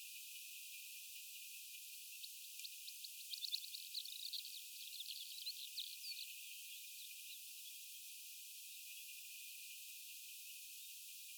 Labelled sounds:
Greater Short-toed Lark (Calandrella brachydactyla)
- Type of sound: song